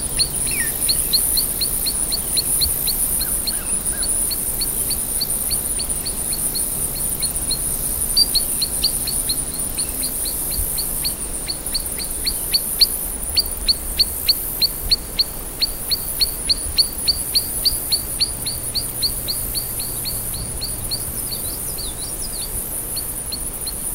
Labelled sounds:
Spotted Sandpiper (Actitis macularius)